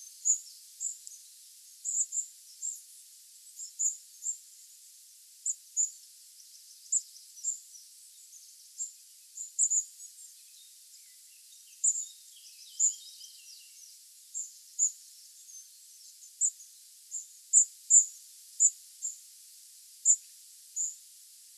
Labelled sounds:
Eurasian Wren (Troglodytes troglodytes)
- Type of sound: begging call